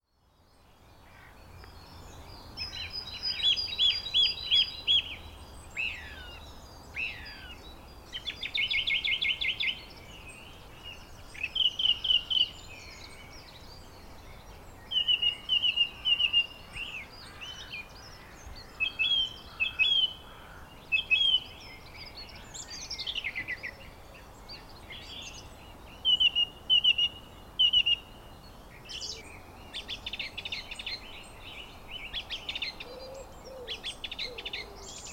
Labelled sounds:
Song Thrush (Turdus philomelos)
- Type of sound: song
- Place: Helen's Bay, Co Down, Northern Ireland, United Kingdom
- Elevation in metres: 40
- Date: 2021-04-04 08:30